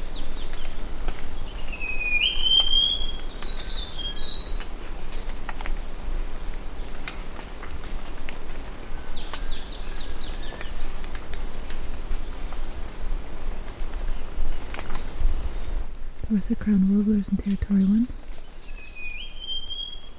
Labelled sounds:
Russet-crowned Warbler (Myiothlypis coronata)